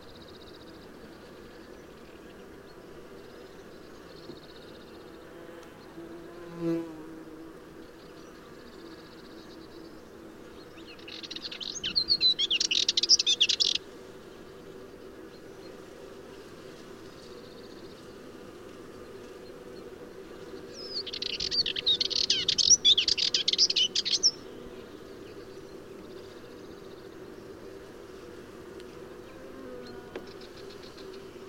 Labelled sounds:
Sardinian Warbler (Curruca melanocephala)
- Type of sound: song